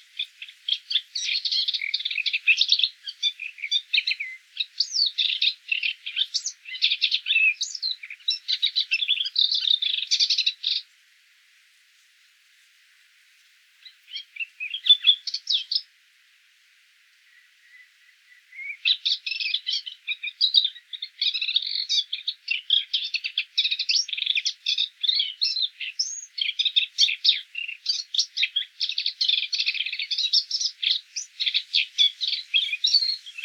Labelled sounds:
Moustached Warbler (Acrocephalus melanopogon)
- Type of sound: song